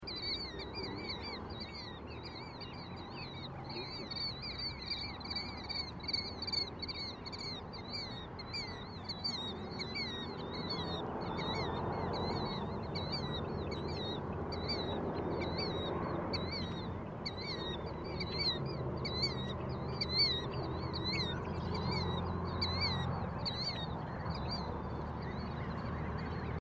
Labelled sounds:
Killdeer (Charadrius vociferus)
- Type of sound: call
- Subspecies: vociferus
- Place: Hillman Marsh Conservation Area (near Leamington), Essex County, Ontario, Canada
- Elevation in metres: 180
- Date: 2019-05-13 12:30